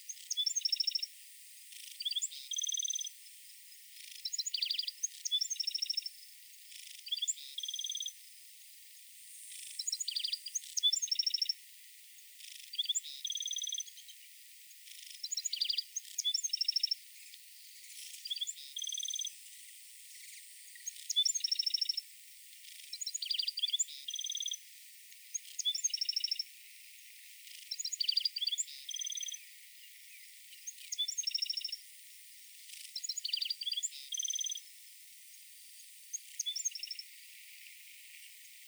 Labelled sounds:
Black-throated Sparrow (Amphispiza bilineata)
- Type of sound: song